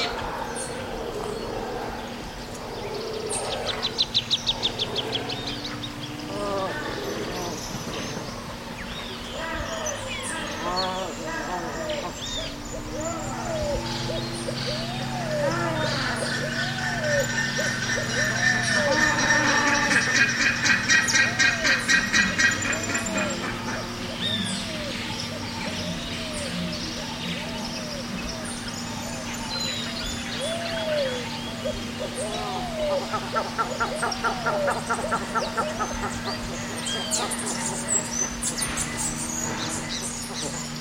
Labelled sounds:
Buff-necked Ibis (Theristicus caudatus)
- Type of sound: song